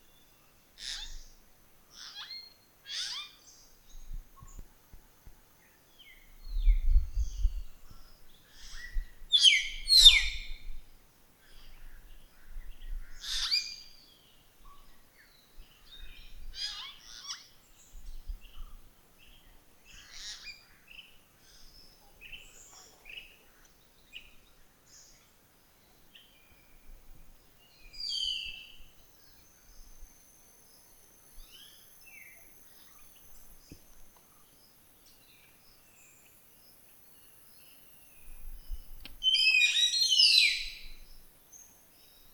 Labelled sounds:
Southern Hill Myna (Gracula indica)
- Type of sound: call
- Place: Pullengode, Malappuram, Kerala, India
- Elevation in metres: 70
- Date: 2019-03-17 09:28